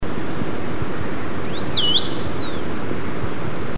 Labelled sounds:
Dusky Piha (Lipaugus fuscocinereus)
- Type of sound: song
- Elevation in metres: 2100
- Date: 1990-09-03 18:15